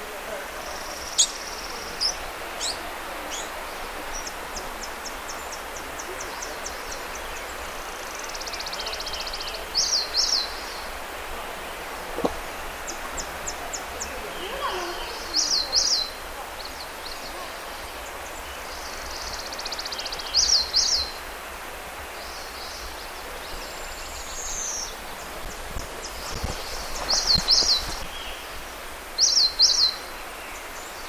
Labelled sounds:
Hume's Leaf Warbler (Phylloscopus humei)